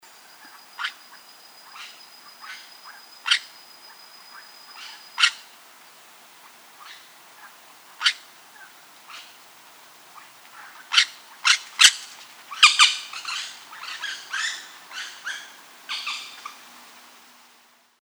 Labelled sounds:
Ochre-marked Parakeet (Pyrrhura cruentata)
- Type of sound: call
- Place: Reserva Biológica de Sooretama, ES, Brazil
- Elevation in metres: 60
- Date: 1999-04-27 07:30
- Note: Lowland forest. Flock of about 10 birds in a fruiting tree